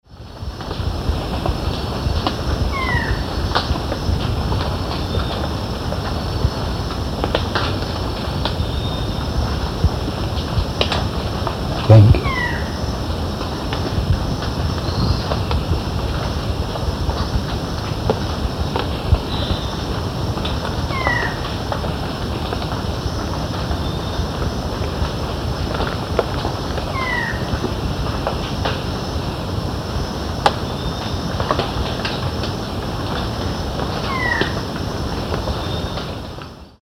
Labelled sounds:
Plain-winged Antshrike (Thamnophilus schistaceus)
- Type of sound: call
- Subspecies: capitalis
- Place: Morona-Santiago: e-slope Cord. de Cutucú: Uuntsuants, Ecuador
- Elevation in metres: 650
- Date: 2002-01-22 08:50